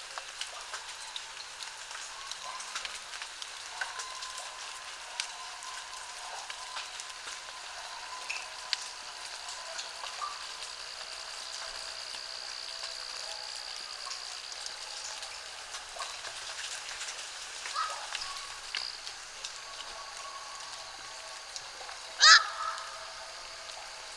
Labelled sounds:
Black-crowned Night Heron (Nycticorax nycticorax)
- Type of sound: flight call